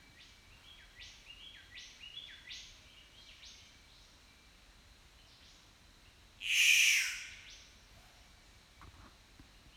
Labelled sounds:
Victoria's Riflebird (Ptiloris victoriae)
- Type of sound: call
- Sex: male
- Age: adult
- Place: Paluma, Australia
- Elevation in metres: 900
- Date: 2021-09-14 07:30
- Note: Recorded at Paluma Range National Park, along one of the walking trails